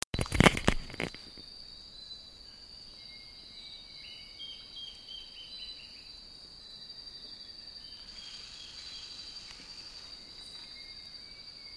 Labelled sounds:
Parker's Antbird (Cercomacroides parkeri)
- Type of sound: Song
- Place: Santa Cecilia, Serrania de San Lucas, Colombia
- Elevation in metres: 1550
- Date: 2010-01-08 06:00